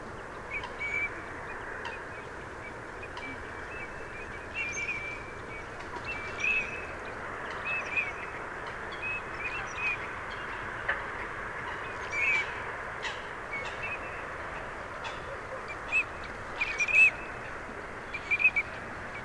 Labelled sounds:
Eurasian Teal (Anas crecca)
- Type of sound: call